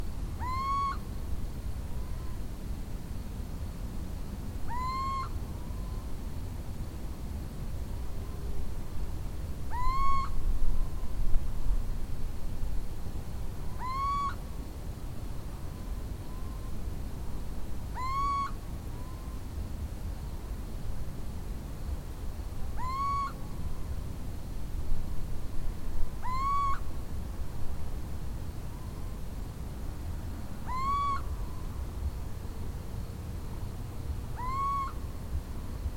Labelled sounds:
Little Owl (Athene noctua)
- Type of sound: call (males)
- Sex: male
- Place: Waldbronn, Baden-Wuerttemberg, Germany
- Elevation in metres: 285
- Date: 2012-06-02 23:30